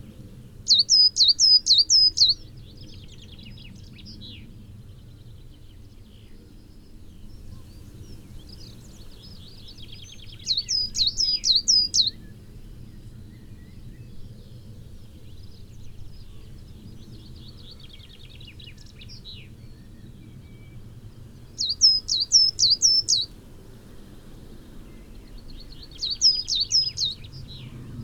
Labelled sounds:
Coal Tit (Periparus ater)
- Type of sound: song